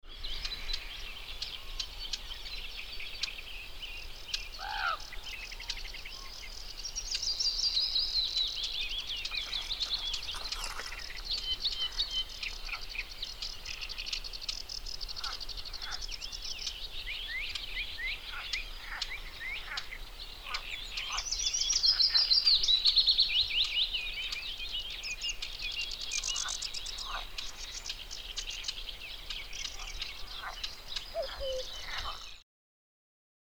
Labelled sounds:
Eurasian Reed Warbler (Acrocephalus scirpaceus)
- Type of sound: call
- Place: Gmina Janowo, nidzicki, warmińsko-mazurskie, Poland
- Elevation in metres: 140
- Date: 2019-05-31 07:00